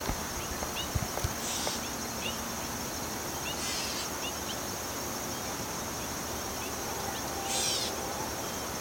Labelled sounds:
Bobolink (Dolichonyx oryzivorus)
- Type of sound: flight call, zreet
- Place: Hawk Rise Sanctuary (near Linden), Union County, New Jersey, United States
- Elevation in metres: 0
- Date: 2020-09-07 08:00